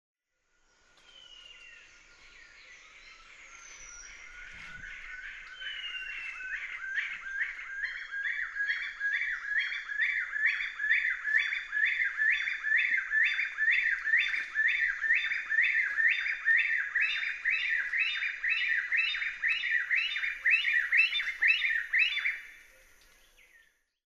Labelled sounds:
Nahan's Partridge (Ptilopachus nahani)